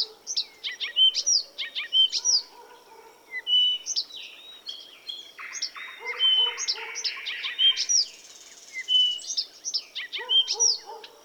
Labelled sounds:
Blyth's Reed Warbler (Acrocephalus dumetorum)